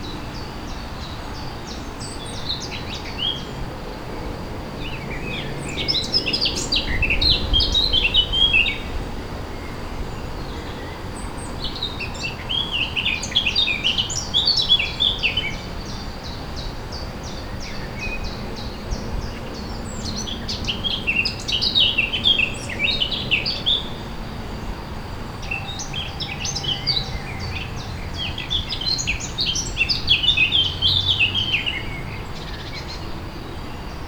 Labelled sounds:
Eurasian Blackcap (Sylvia atricapilla)
- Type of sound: song